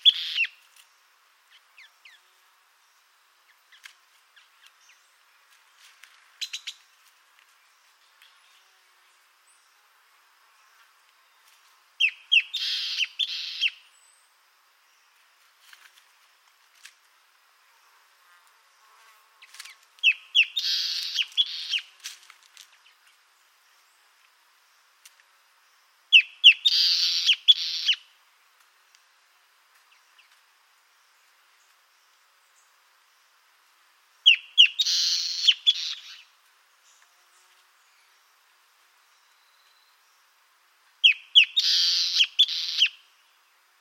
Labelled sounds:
Santa Marta Antbird (Drymophila hellmayri)
- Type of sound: song